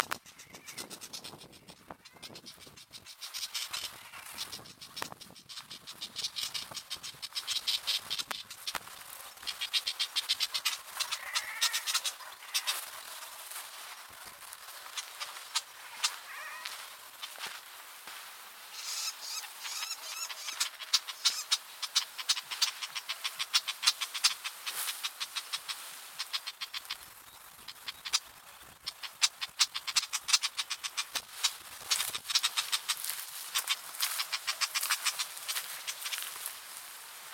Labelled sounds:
Red-backed Shrike (Lanius collurio)
- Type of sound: alarm call
- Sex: female, male
- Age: juvenile
- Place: Verkių seniūnija (near Vilnius), Vilniaus miesto savivaldybė, Vilnius County, Lithuania
- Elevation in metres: 110
- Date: 2014-07-05 16:40
- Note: Two juveniles and parents around of L. collurio perched in a 3 m bush in an open area panicking because of a domestic cat